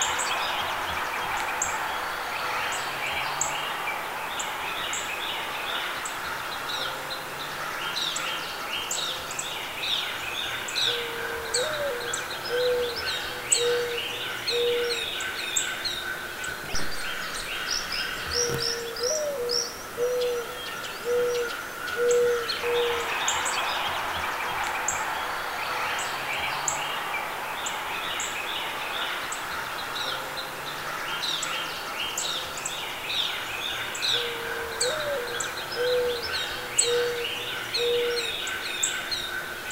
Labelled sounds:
Mourning Dove (Zenaida macroura)
- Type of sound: song